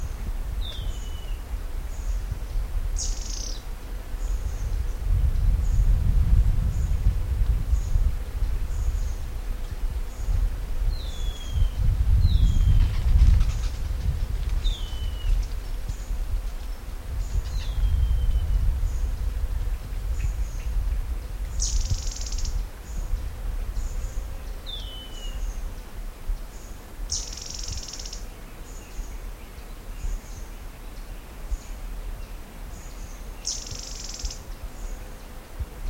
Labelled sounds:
Cinnamon Flycatcher (Pyrrhomyias cinnamomeus)
- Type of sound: song
- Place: Soatá, Alto Onzaga, Santander, Colombia
- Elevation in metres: 2500
- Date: 2005-10-02 8:55